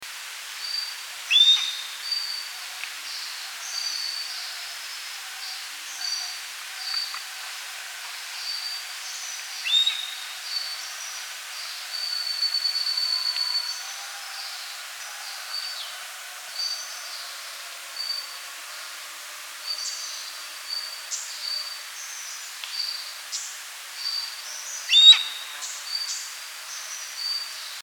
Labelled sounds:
Blyth's Hawk-Eagle (Nisaetus alboniger)
- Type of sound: flight call
- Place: Mount Kerinci, West Sumatra, Sumatra, Indonesia
- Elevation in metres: 2100
- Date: 2016-07-05 10:50